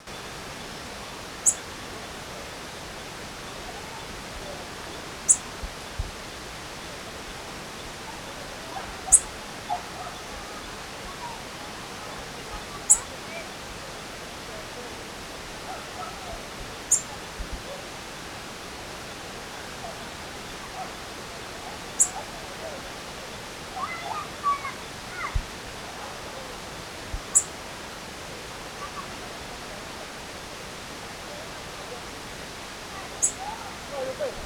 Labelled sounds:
Metallic-green Tanager (Tangara labradorides)
- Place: Alto de San Miguel, Caldas, Antioquia, Colombia
- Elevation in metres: 2400
- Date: 2023-04-30 16:00